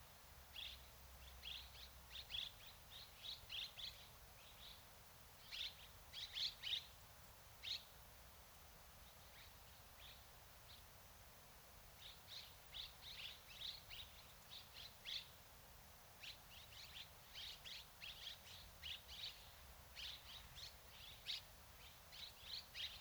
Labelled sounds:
Red-rumped Swallow (Cecropis daurica)
- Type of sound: flight call